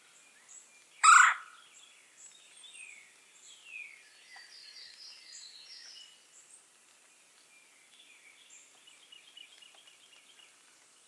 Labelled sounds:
Red-bellied Woodpecker (Melanerpes carolinus)
- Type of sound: call